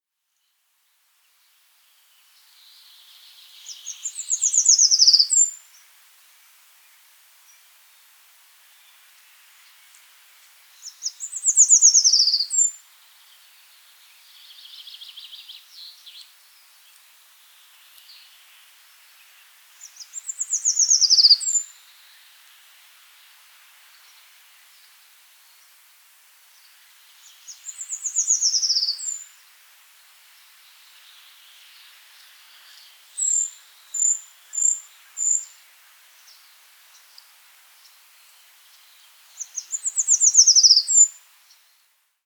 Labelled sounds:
Eurasian Treecreeper (Certhia familiaris)
- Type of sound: song
- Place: Levanger, Levanger, Nord-Trøndelag, Norway
- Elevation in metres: 20
- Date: 2015-04-19 19:00